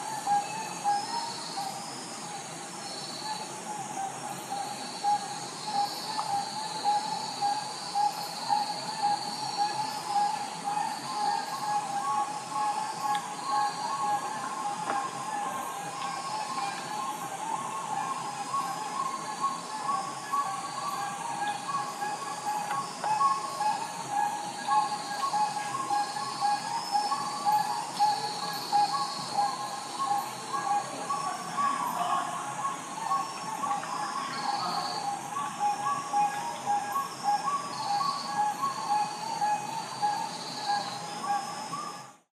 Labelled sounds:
Crested Guan (Penelope purpurascens)
- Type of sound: song